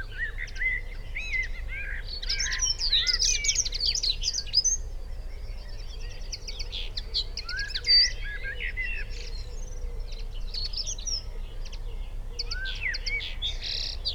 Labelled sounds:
Common Linnet (Linaria cannabina)